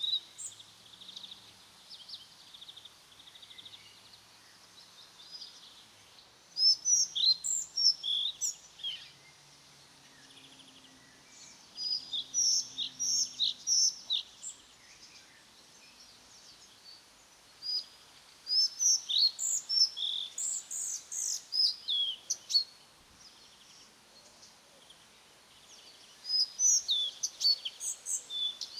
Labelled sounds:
Collared Flycatcher (Ficedula albicollis)